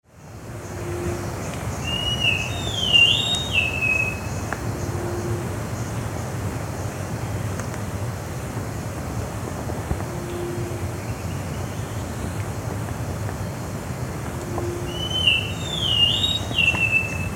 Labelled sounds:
Foothill Schiffornis (Schiffornis aenea)
- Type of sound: song
- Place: Napo: km 11.6 Narupa-Loreto road, Ecuador
- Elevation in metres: 1350
- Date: 1995-12-16 06:35